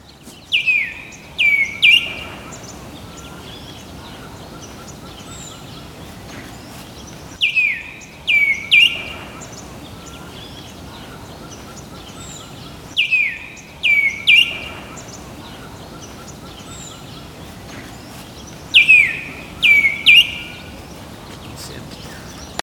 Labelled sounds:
African Emerald Cuckoo (Chrysococcyx cupreus)
- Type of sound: song
- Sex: male
- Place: Kareedouw, Western District, Eastern Cape, South Africa
- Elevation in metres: 550
- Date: 2015-11-03 07:30
- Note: Male calling loudly from the canopy of forest